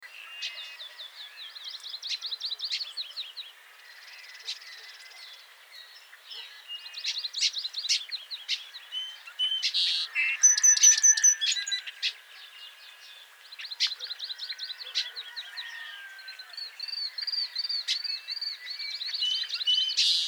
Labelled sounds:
Black-polled Yellowthroat (Geothlypis speciosa)
- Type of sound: call, song
- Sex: male
- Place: Laguna Chiconahuapan, Mexico
- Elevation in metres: 2600
- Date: 2015-03-10 07:16